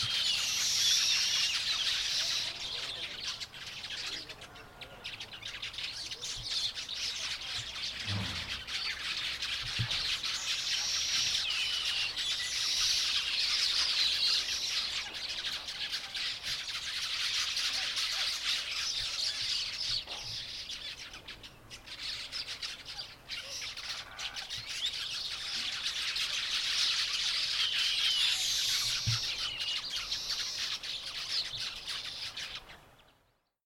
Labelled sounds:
Baya Weaver (Ploceus philippinus)
- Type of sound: call